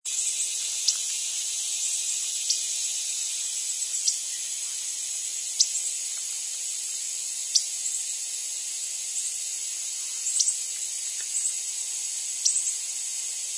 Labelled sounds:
Painted Bunting (Passerina ciris)
- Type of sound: begging call
- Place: Lake Martin, St. Martin Parish, Louisiana, United States
- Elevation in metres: 0
- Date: 2015-08-18 08:30